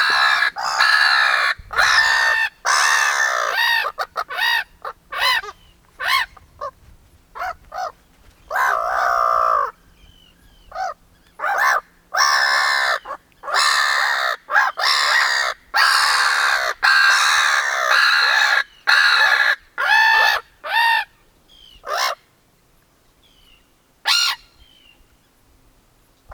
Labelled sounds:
Black-headed Gull (Chroicocephalus ridibundus)